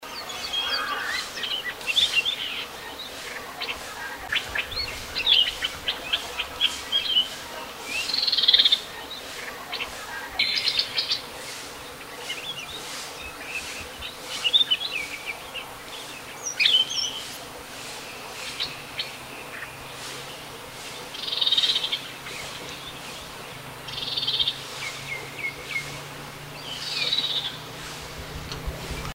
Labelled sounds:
Streak-eared Bulbul (Pycnonotus conradi)
- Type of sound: call, song, subsong
- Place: Kaeng Krachan National Park Head Quarters, Phetchaburi, Thailand
- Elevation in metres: 100
- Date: 2012-01-26
- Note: close bird in low tree boughs in the parking lot, someone sweeping in the background